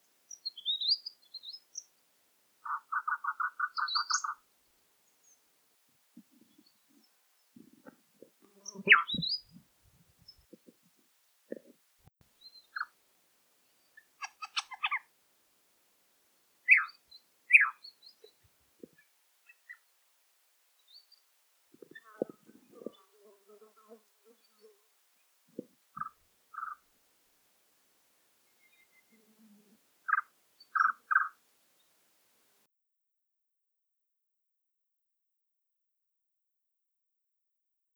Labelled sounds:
White-eared Honeyeater (Nesoptilotis leucotis)
- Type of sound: call